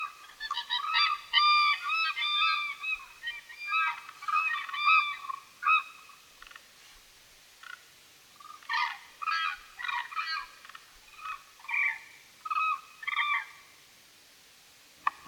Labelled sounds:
Hooded Crane (Grus monacha)
- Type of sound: call, flight call
- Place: Dongtan Nature Reserve, Chongming Island, Shanghai, China
- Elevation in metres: 0
- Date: 2023-02-11 08:00